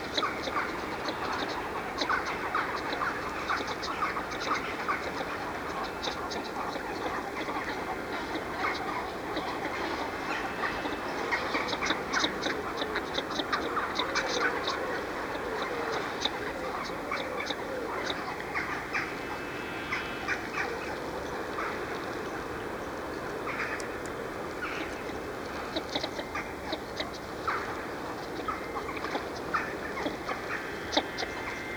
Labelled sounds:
Northern Shoveler (Spatula clypeata)